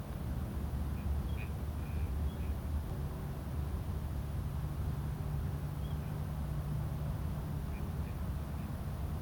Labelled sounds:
Gadwall (Mareca strepera)
- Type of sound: flight call
- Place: Arnhem, Arnhem, Gelderland, Netherlands
- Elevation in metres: 10
- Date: 2015-10-01 06:30
- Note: with a wigeon